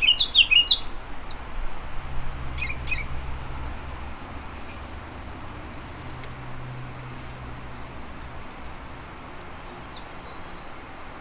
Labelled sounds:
Ruby-crowned Kinglet (Corthylio calendula)
- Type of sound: song